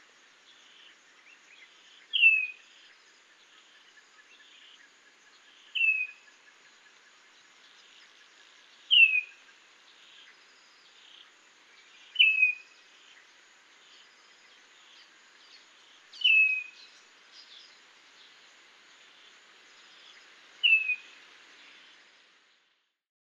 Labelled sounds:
Fülleborn's Longclaw (Macronyx fuelleborni)
- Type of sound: song